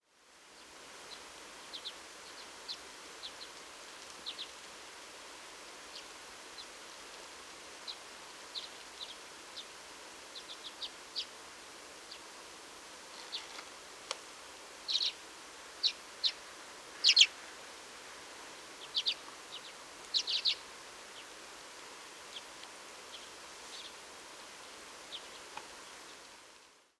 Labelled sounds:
Common Redpoll (Acanthis flammea)
- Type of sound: flight call
- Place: Sandvika, Lierne, Trøndelag, Norway
- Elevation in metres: 480
- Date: 2021-10-22 13:00